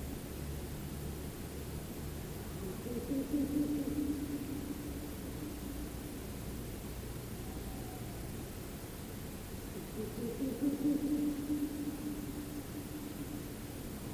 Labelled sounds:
Ural Owl (Strix uralensis)
- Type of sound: song